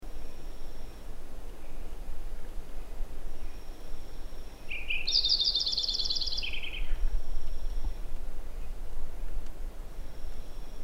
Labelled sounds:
Lincoln's Sparrow (Melospiza lincolnii)
- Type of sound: song
- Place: Tuckerville Gate, Weminuche Wilderness, La Plata County, Colorado, United States
- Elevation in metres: 3300
- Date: 2016-06-26 05:05
- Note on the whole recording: Extended cut of natural pre-dawn song from bird in forest edge adjacent to meadow near parking area